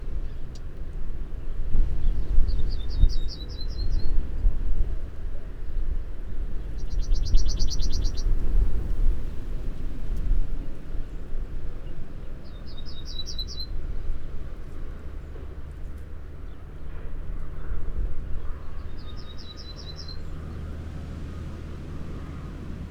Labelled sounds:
Yellowhammer (Emberiza citrinella)
- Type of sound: song
- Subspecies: citrinella
- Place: Ryedale District(near Helperthorpe), North Yorkshire, England, United Kingdom
- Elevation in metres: 80
- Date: 2021-02-23 08:27